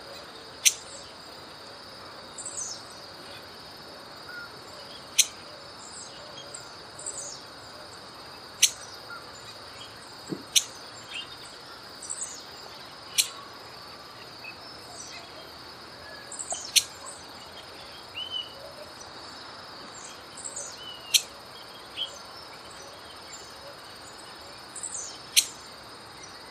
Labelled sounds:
Black-faced Tanager (Schistochlamys melanopis)
- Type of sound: alarm call